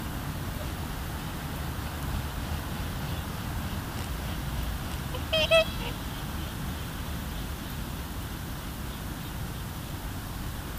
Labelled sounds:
Whooper Swan (Cygnus cygnus)
- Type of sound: call, flight call, nocturnal flight call
- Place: Filey, North Yorkshire, England, United Kingdom
- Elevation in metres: 50
- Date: 2022-11-08 17:26